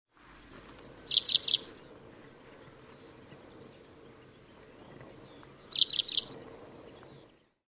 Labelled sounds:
African Pipit (Anthus cinnamomeus)
- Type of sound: call
- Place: Memel area, Free State, South Africa
- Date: 2014-10-25 08:00